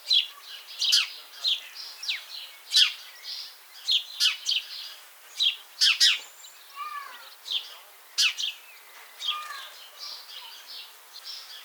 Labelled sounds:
House Sparrow (Passer domesticus)
- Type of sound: call